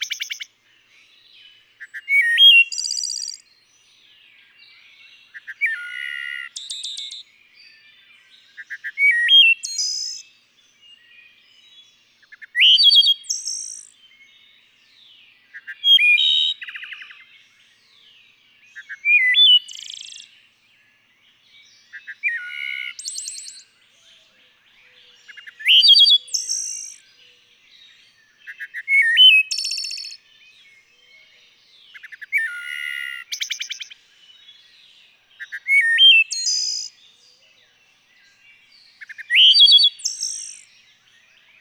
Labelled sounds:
Wood Thrush (Hylocichla mustelina)
- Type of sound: dawn song